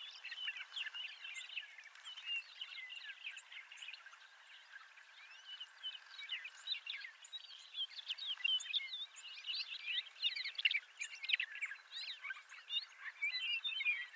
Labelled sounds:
Western Meadowlark (Sturnella neglecta)